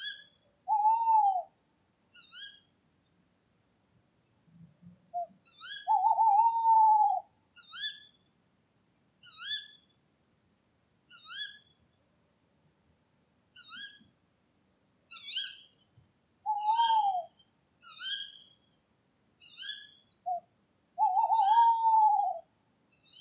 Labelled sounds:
Tawny Owl (Strix aluco)